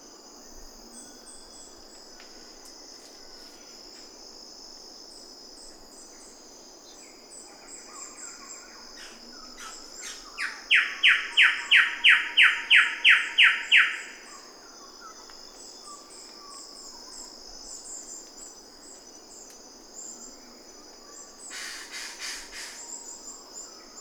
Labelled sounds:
Wilson's Bird-of-paradise (Diphyllodes respublica)
- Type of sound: song